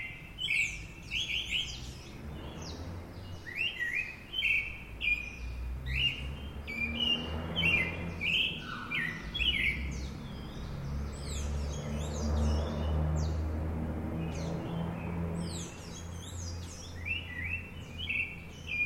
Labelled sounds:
Black-billed Thrush (Turdus ignobilis)
- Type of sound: dawn song